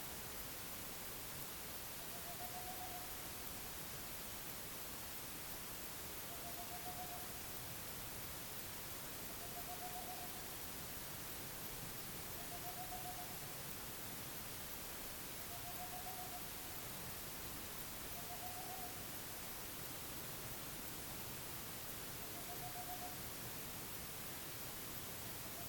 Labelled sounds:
Boreal Owl (Aegolius funereus)
- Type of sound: song